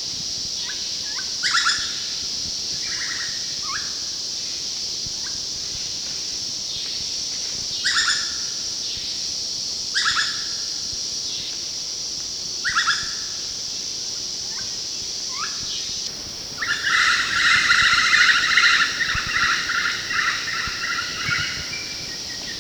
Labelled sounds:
Great Slaty Woodpecker (Mulleripicus pulverulentus)
- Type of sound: call